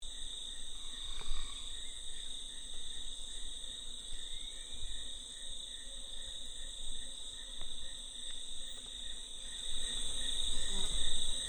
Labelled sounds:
Rufous-sided Broadbill (Smithornis rufolateralis)
- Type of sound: wing whirr
- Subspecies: rufolateralis
- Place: Chimpanzee Camp, Korup National Park, Cameroon
- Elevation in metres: 160
- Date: 2015-03-09 14:00
- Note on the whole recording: Displaying in the understory of primary forest near a creek. A recording of the Stizorhina fraseri in the background is here: XC263460